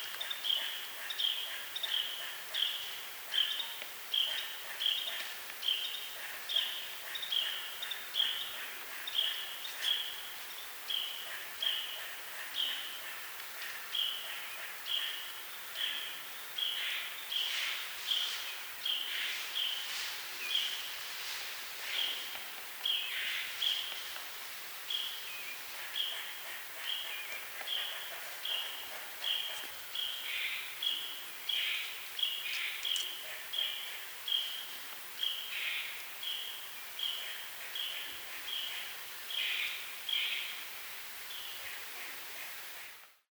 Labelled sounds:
Carolina Wren (Thryothorus ludovicianus)
- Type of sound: call